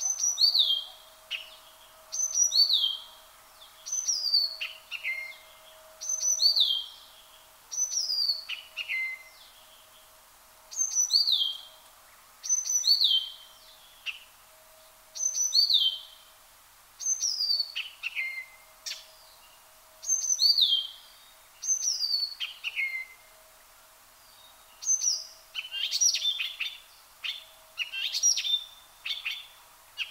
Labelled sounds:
Blyth's Reed Warbler (Acrocephalus dumetorum)